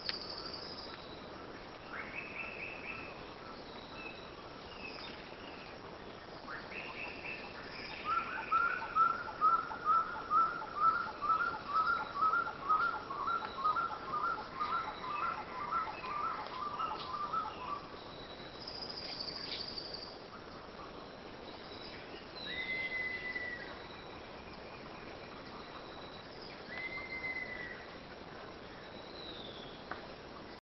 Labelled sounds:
Plumbeous Hawk (Cryptoleucopteryx plumbea)
- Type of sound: song